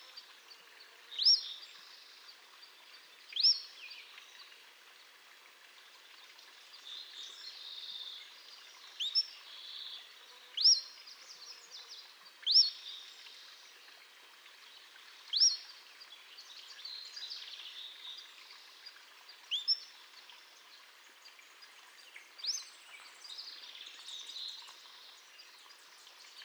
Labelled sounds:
Cordilleran Flycatcher (Empidonax occidentalis)
- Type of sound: song